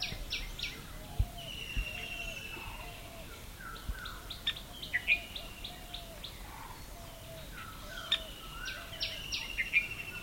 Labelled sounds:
Fulvous-breasted Woodpecker (Dendrocopos macei)
- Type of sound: call